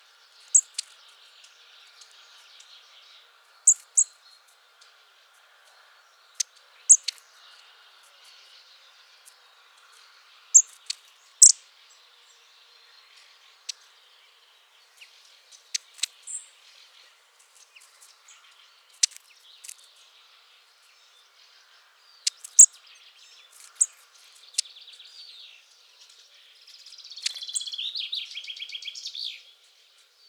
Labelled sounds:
Long-tailed Tit (Aegithalos caudatus)
- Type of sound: alarm call, call, flight call, song
- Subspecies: caudatus
- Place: Włodawa (near Wlodawa), włodawski, lubelskie, Poland
- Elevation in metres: 160
- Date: 2019-03-23 07:00